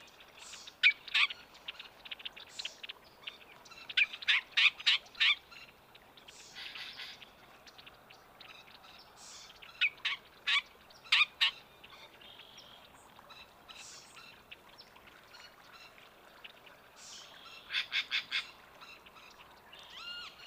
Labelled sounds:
Altamira Oriole (Icterus gularis)